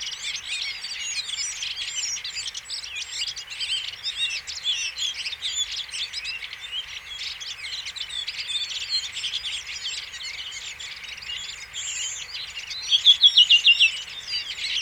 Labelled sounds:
Redwing (Turdus iliacus)